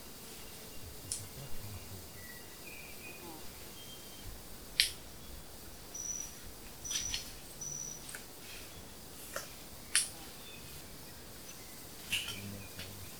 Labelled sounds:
Rufous-vented Ground Cuckoo (Neomorphus geoffroyi)
- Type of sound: call
- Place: Sinop, Mato Grosso, Estrada Clotilde, Brazil
- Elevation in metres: 380
- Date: 2022-09-22 11:09
- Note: Deixei o gravador em um tronco para ver se conseguia uma boa vocalização da Azulona, andei mais uns 40 metros na trilha e deixei gravando por 10 minutos. Fiquei surpreso ao perceber essa vocalização, a impressão é que logo que passamos ele se aproximou do local onde coloquei o gravador, talvez por curiosidade, e depois saiu